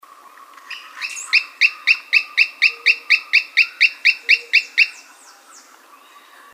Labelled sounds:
Stripe-necked Tody-Tyrant (Hemitriccus striaticollis)
- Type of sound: song
- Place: Morro de Calzada, San Martin, Peru
- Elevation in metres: 1000
- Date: 2009-12-21 06:40